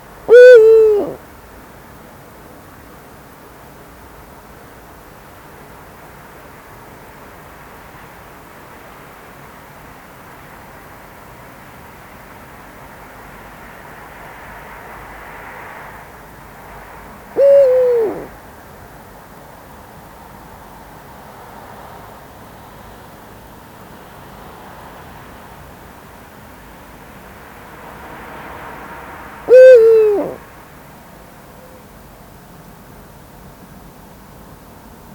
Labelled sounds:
Eurasian Eagle-Owl (Bubo bubo)
- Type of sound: song